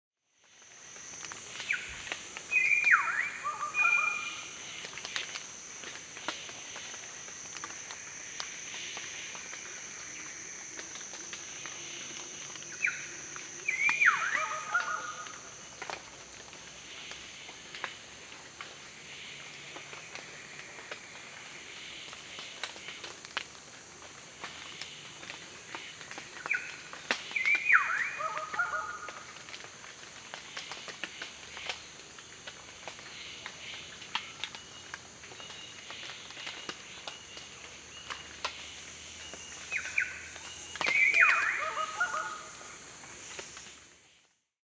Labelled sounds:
Pied Currawong (Strepera graculina)
- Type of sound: song
- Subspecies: robinsoni
- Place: Butchers Creek, Tablelands Regional, Queensland, Australia
- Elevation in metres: 650
- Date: 2020-01-16 16:30